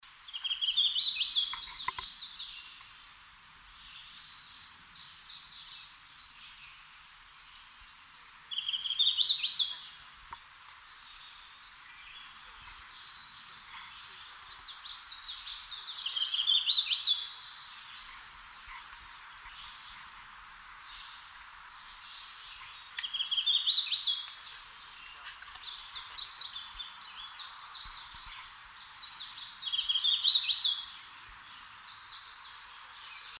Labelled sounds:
Hooded Warbler (Setophaga citrina)
- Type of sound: song
- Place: Berea, Madison County, Kentucky, United States
- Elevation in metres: 320
- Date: 2015-05-16 08:30
- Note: It reminds me Hooded Warbler. Someone agree? Editing: High-pass filter, cutoff frequency 1kHz, some amplification. Equipment: Olympus WS-822 digital recorder with Audio-technica ATR 6550 shotgun